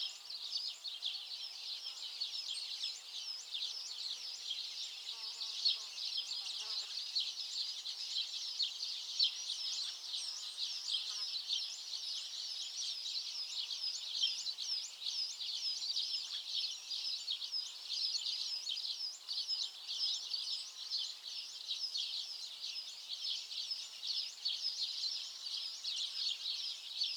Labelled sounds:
Spanish Sparrow (Passer hispaniolensis)